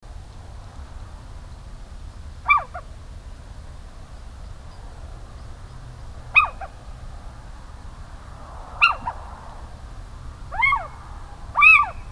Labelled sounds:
Little Owl (Athene noctua)
- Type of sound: call, song
- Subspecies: vidalii
- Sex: female, male
- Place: Ryedale District (near West Lutton), North Yorkshire, England, United Kingdom
- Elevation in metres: 100
- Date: 2010-01-21 16:45
- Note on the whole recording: Little owl pair calling ... she very distant ... binaural recording using a dummy head ... some road noise